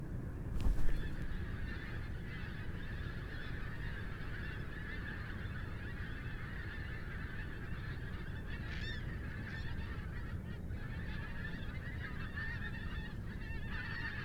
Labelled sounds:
Pink-footed Goose (Anser brachyrhynchus)
- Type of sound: call, flight call
- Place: Budle Bay, Northumberland, England, United Kingdom
- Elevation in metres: 0
- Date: 2019-11-07 07:42